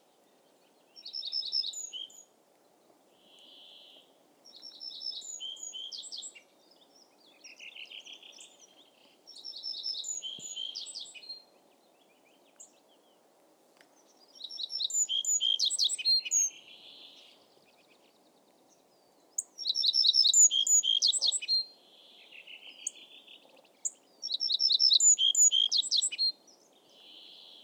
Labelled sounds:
Little Bunting (Emberiza pusilla)
- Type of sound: song
- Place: Gorod Karpinsk, Sverdlovskaya oblast', Russian Federation
- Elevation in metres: 700
- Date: 2018-06-12 12:00